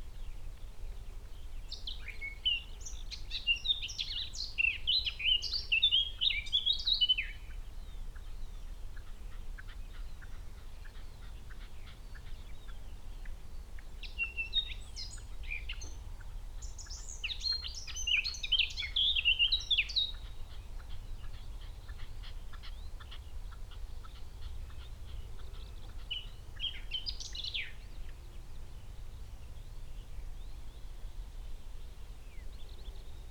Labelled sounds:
Eurasian Blackcap (Sylvia atricapilla)
- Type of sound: song